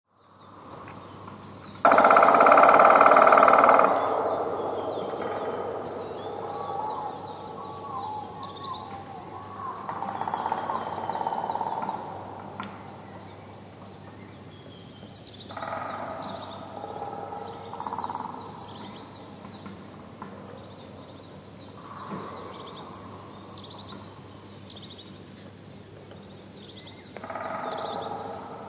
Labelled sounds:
Black Woodpecker (Dryocopus martius)
- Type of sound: drumming
- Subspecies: martius
- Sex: male
- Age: adult
- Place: Gmina Augustów (near Augustów), augustowski, podlaskie, Poland
- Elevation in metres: 120
- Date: 2022-03-13 06:00